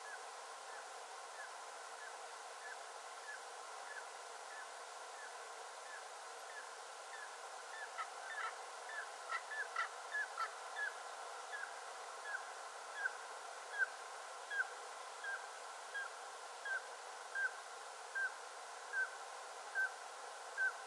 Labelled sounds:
Common Scoter (Melanitta nigra)
- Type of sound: nocturnal flight call